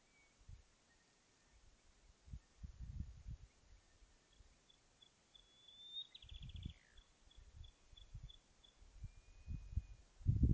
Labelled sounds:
African Rock Pipit (Anthus crenatus)
- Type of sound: song